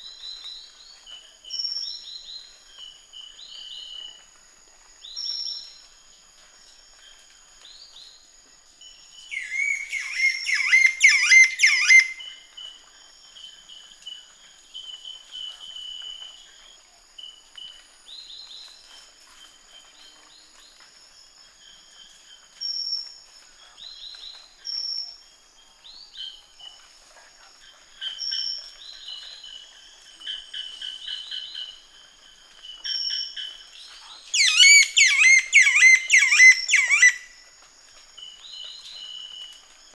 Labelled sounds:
Bar-bellied Woodcreeper (Hylexetastes stresemanni)
- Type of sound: song